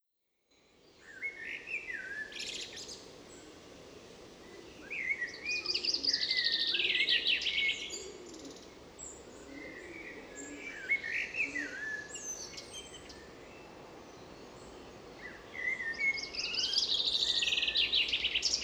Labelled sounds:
Common Blackbird (Turdus merula)
- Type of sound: song
- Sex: male
- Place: Arrondissement de Rouen (near Jumièges), Seine-Maritime, Normandie, Abbaye de Jumièges, France
- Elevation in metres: 10
- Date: 2022-05-20 16:04
- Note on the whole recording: Tascam DR05X and Dodotronic parabole. Windy afternoon. And childs. Thanks to the Abbaye de Jumièges